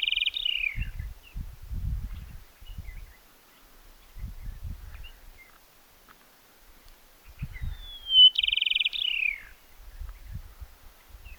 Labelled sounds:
African Rock Pipit (Anthus crenatus)
- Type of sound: song